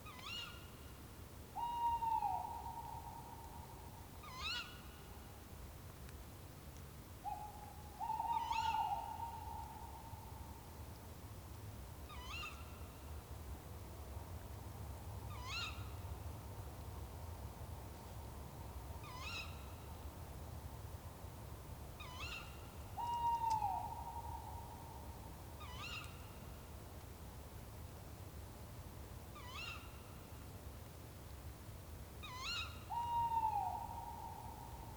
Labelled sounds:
Tawny Owl (Strix aluco)